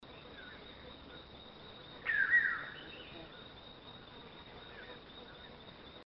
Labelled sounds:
Rufous Piha (Lipaugus unirufus)
- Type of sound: call
- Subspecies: castaneotinctus
- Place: Esmeraldas: Canandé Reserve, Ecuador
- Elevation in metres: 340
- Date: 2019-08-20 08:30